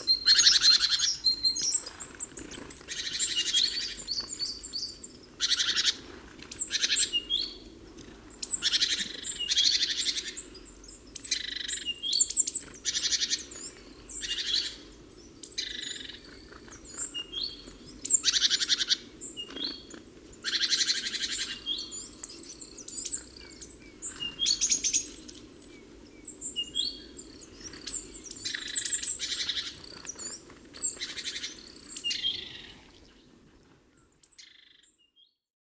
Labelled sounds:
Great Tit (Parus major)
- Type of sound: lekking/play